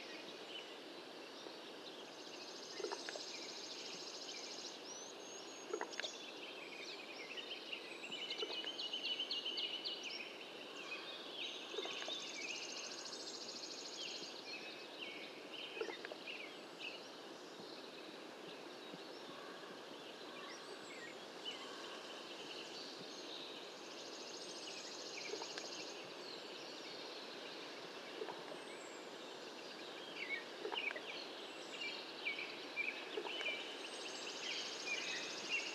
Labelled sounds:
Northern Raven (Corvus corax)
- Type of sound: call